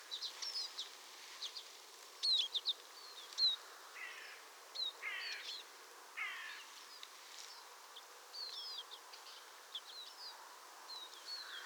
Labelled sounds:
Lesser Redpoll (Acanthis cabaret)
- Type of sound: flight call
- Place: Saint-Léger-en-Yvelines, Yvelines, Île-de-France, France
- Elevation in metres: 130
- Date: 2021-01-24 08:30